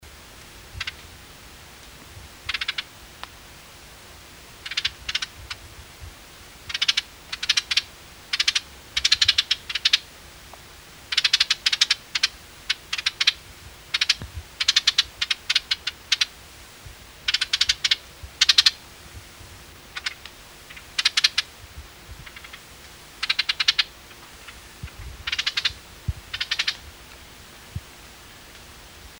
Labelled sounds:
Bar-winged Wood Wren (Henicorhina leucoptera)
- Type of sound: alarm call
- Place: Zamora-Chinchipe: above 'Cabañas Yankuam' 2 km S Las Orchideas, Nangaritza Valley, Ecuador
- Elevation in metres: 1600
- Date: 2008-02-11 08:30